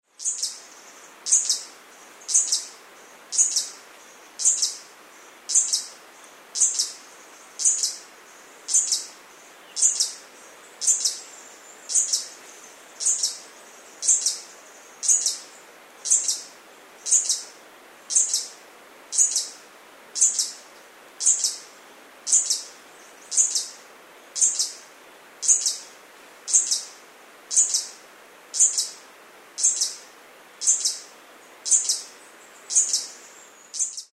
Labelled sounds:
Lesser Violetear (Colibri cyanotus)
- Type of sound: song
- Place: Salento, Quindío, Colombia
- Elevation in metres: 2000
- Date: 2019-02-03 10:30